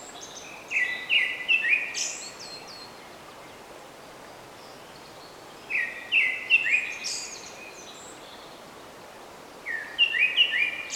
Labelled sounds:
Grey-backed Thrush (Turdus hortulorum)
- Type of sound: song